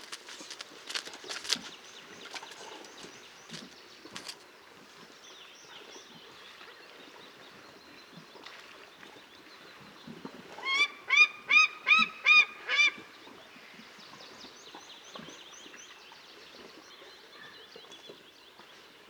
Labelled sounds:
White-tailed Eagle (Haliaeetus albicilla)